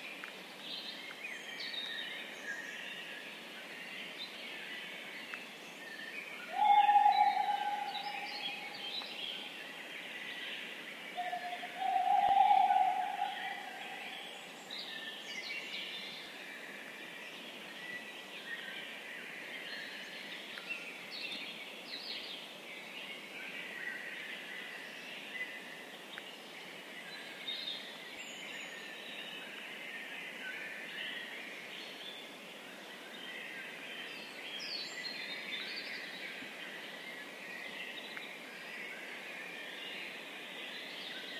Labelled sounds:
Tawny Owl (Strix aluco)
- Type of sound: song